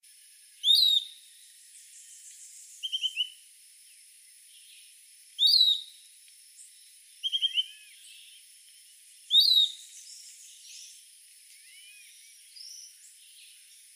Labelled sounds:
Piratic Flycatcher (Legatus leucophaius)
- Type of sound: call
- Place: Reserva Ecológica de Guapi Açu (REGUA), RJ, Brazil
- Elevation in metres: 30
- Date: 2015-11-07 10:00